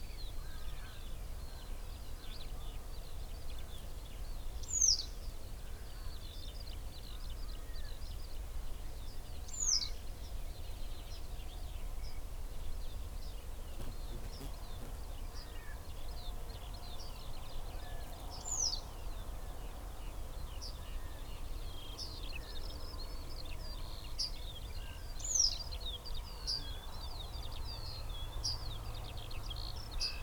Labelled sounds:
Western Yellow Wagtail (Motacilla flava)